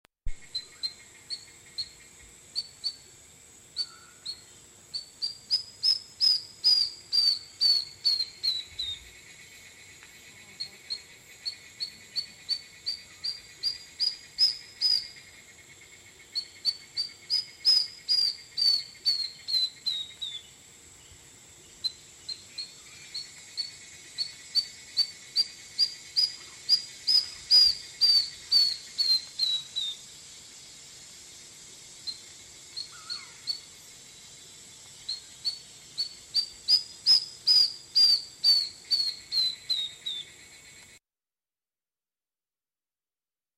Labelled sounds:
Cinnamon Neopipo (Neopipo cinnamomea)
- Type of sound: song
- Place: Allpahuayo-Mishana Reserve, Loreto, Peru
- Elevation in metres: 100
- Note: short calls going into full song